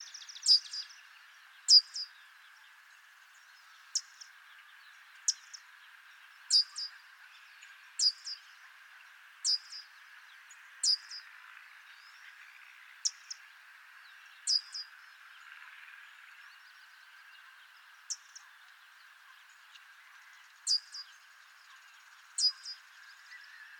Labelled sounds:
Striped Sparrow (Oriturus superciliosus)
- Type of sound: call
- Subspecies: superciliosus
- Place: Parque Estatal Sierra Morelos, Toluca de Lerdo, Toluca, Estado de México, Mexico
- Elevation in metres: 2700
- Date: 2022-07-12 07:29